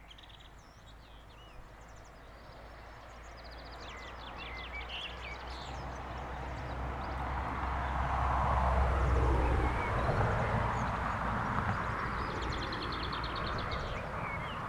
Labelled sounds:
Lesser Whitethroat (Curruca curruca)
- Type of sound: song